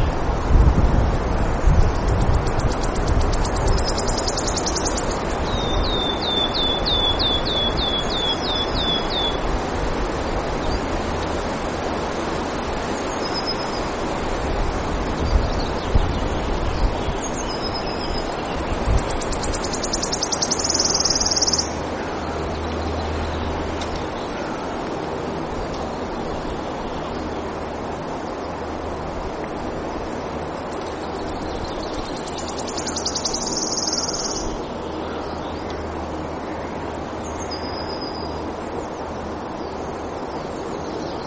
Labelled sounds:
Wood Warbler (Phylloscopus sibilatrix)
- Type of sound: song